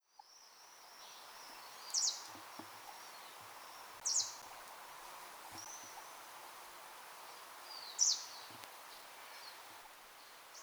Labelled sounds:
Greenish Warbler (Phylloscopus trochiloides)
- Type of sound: call, song
- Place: Tartu, Tartu City, Tartu maakond, Estonia
- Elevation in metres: 70
- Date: 2020-07-18 09:30